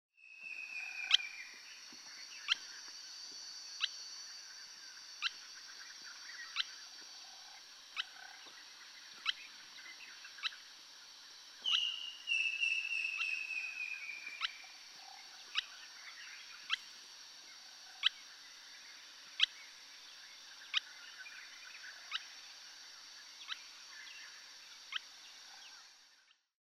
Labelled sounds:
African Goshawk (Accipiter tachiro)
- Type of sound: call
- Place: Mad Man's crossing, Jimbe drainage, North-western province, Zambia
- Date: 2019-09-22 05:45